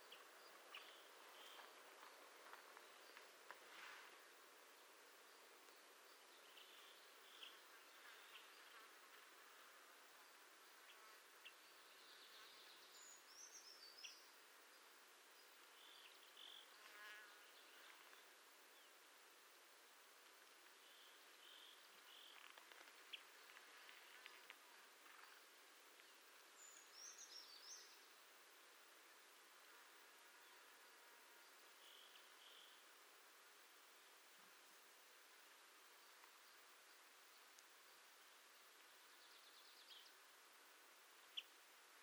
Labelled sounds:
Olive Warbler (Peucedramus taeniatus)